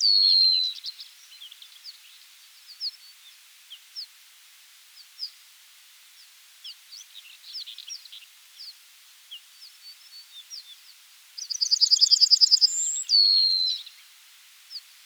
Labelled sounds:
Pine Bunting (Emberiza leucocephalos)
- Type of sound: song